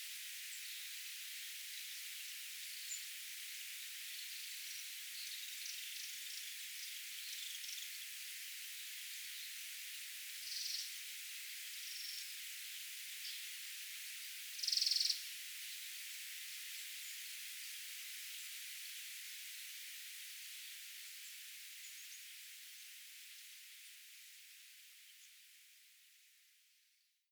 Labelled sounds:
Thorn-tailed Rayadito (Aphrastura spinicauda)
- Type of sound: call